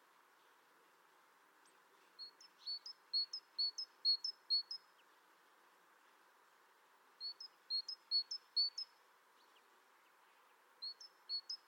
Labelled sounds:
Great Tit (Parus major)